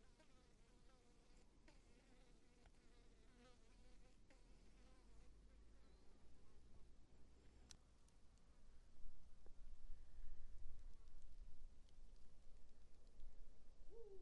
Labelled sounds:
Pharaoh Eagle-Owl (Bubo ascalaphus)
- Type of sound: song